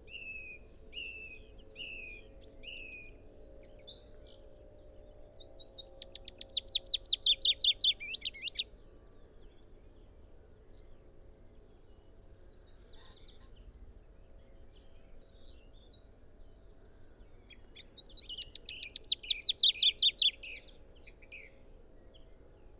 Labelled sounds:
Willow Warbler (Phylloscopus trochilus)
- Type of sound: song